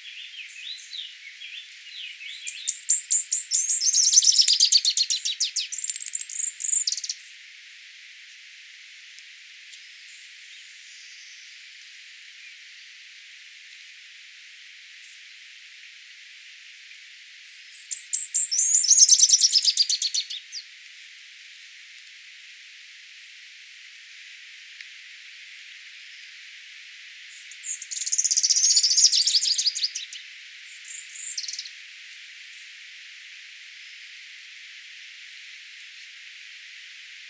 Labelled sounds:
Yellow-headed Brushfinch (Atlapetes flaviceps)
- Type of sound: song